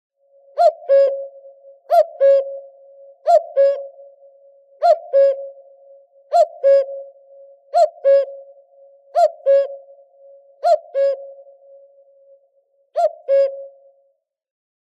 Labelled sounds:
Common Cuckoo (Cuculus canorus)
- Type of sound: song
- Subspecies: canorus
- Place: Gmina Augustów (near Augustów), augustowski, podlaskie, Poland
- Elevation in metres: 120
- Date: 2018-05-01 18:30